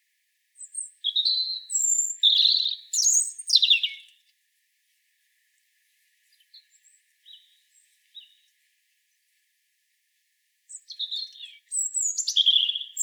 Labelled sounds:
European Robin (Erithacus rubecula)
- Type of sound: song